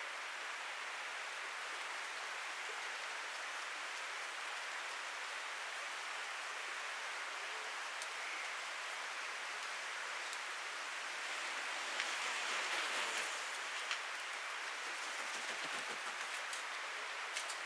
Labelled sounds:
Giant Cowbird (Molothrus oryzivorus)
- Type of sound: call